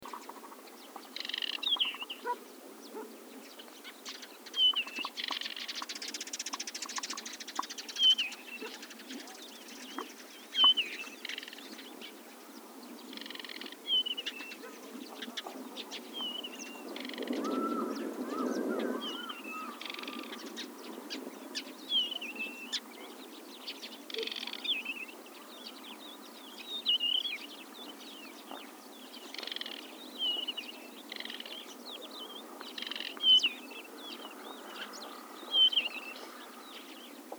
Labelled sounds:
Desert Wheatear (Oenanthe deserti)
- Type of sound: song
- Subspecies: deserti
- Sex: male
- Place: South of Dalanzadgad (marshy area) Umnugovi, Mongolia
- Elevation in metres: 1500
- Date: 2013-05-14 17:15